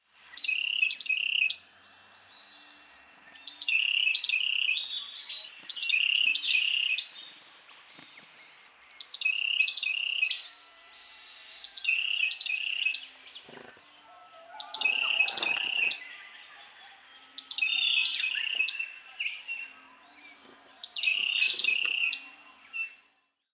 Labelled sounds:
Red-capped Robin (Petroica goodenovii)
- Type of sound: song
- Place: Nyngan, New South Wales, Australia
- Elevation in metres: 180
- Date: 2015-10-12 08:00